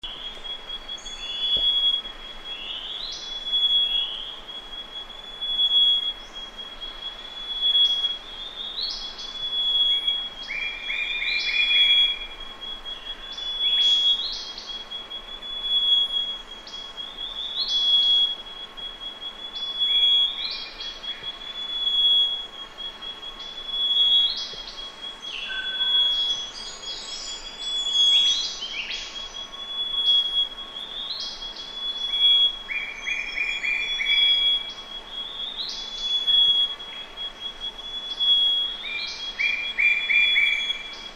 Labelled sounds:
Fernwren (Oreoscopus gutturalis)
- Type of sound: song
- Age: adult
- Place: Danbulla National Park and State Forest (near Danbulla), Tablelands Regional, Queensland, Australia
- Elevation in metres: 750
- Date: 2020-11-02 11:30
- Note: One bird, on the ground